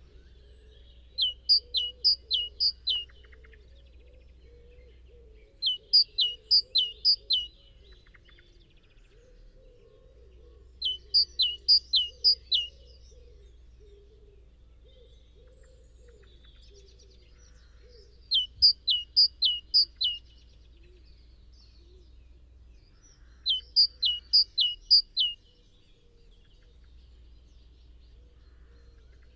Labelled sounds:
Great Tit (Parus major)
- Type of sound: call